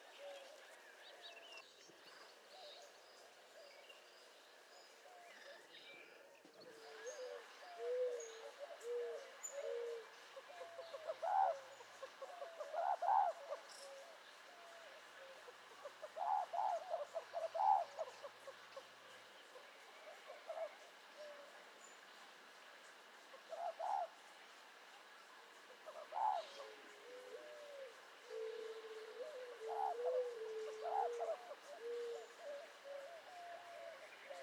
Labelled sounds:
Inca Dove (Columbina inca)